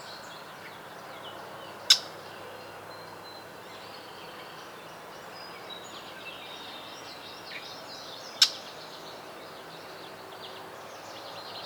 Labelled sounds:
Red-winged Blackbird (Agelaius phoeniceus)